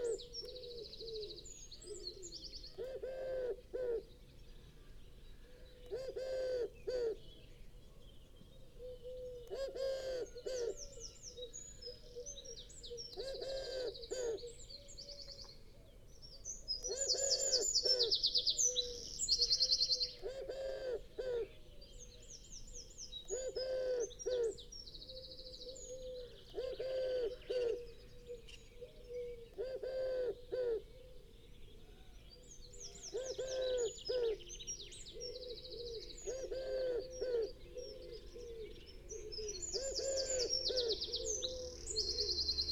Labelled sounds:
Eurasian Collared Dove (Streptopelia decaocto)
- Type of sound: song